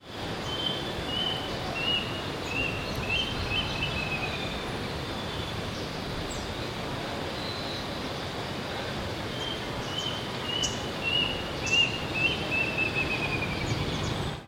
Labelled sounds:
Plaintive Cuckoo (Cacomantis merulinus)
- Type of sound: song
- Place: Bogor Botanical Gardens, Bogor, West Java, Indonesia
- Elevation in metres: 280
- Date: 2015-03-18 08:00